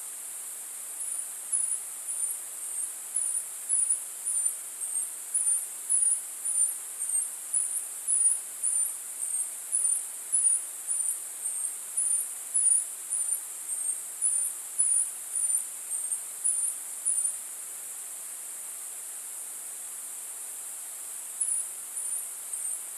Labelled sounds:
Olive-striped Flycatcher (Mionectes olivaceus)